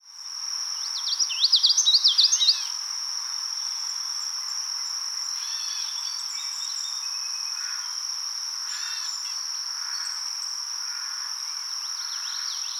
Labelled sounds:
Common Yellowthroat (Geothlypis trichas)
- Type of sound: song
- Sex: male
- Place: Exton Park, Chester, Pennsylvania, United States
- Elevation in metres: 100
- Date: 2013-07-13 08:30
- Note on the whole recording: Countersinging males in bushy second growth at the edges of a wetland. Same as in XC142482. Male in foreground was perched about 8 feet up. Olympus LS-10 with wind jammer. High pass filter